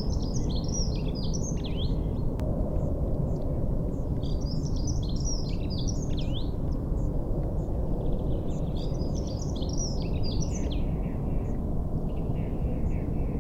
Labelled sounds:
Dunnock (Prunella modularis)
- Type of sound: song